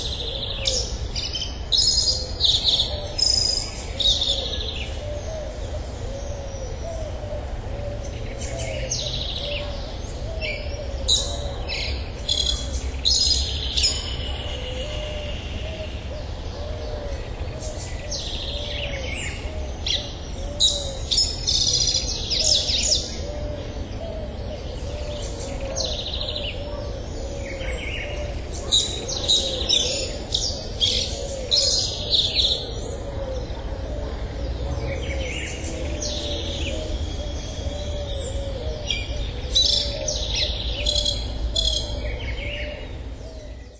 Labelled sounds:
Blacksmith Thrush (Turdus subalaris)
- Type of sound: song
- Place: Arroyo de los Chanchos, Uruguay
- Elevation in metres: 20
- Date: 2017-11-14 06:00